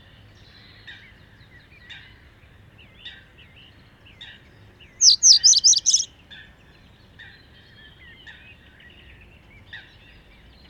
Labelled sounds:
Common Reed Bunting (Emberiza schoeniclus)
- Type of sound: song